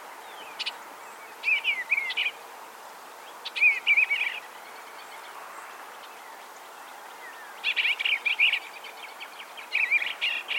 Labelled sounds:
Eastern Bluebird (Sialia sialis)
- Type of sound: song